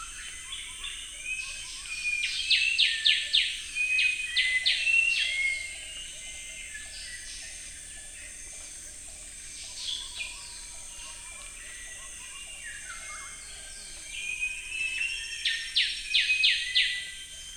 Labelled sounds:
Sooty-capped Babbler (Malacopteron affine)
- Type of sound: song